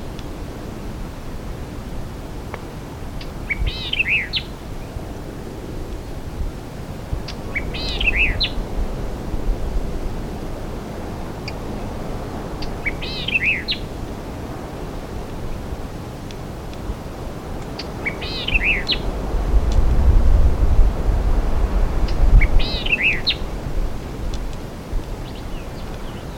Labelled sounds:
White-eyed Vireo (Vireo griseus)
- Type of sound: song